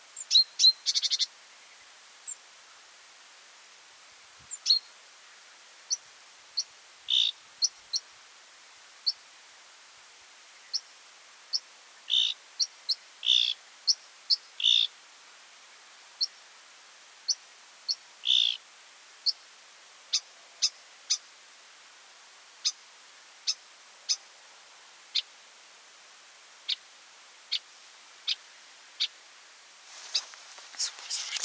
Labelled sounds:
Marsh Warbler (Acrocephalus palustris)
- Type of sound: song